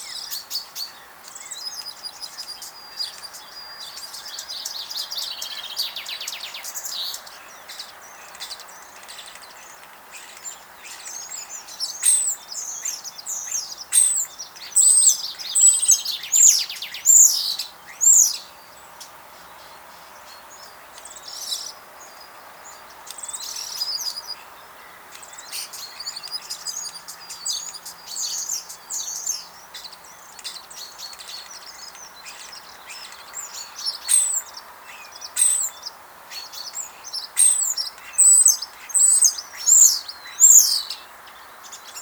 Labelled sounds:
Common Starling (Sturnus vulgaris)